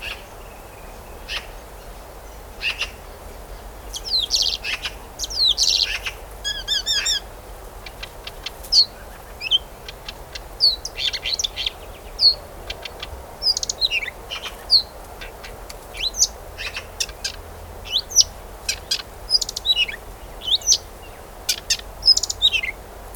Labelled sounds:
Blyth's Reed Warbler (Acrocephalus dumetorum)
- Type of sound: song